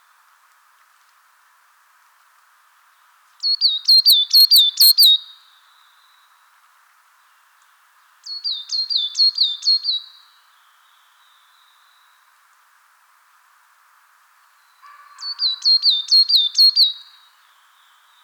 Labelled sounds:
Coal Tit (Periparus ater)
- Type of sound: song